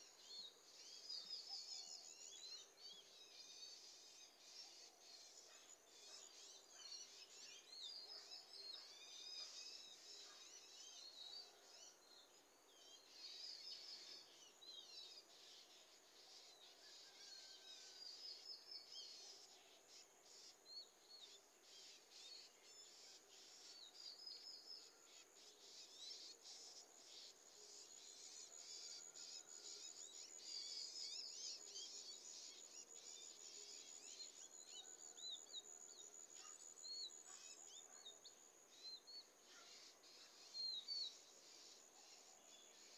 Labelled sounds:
Vinous-throated Parrotbill (Sinosuthora webbiana)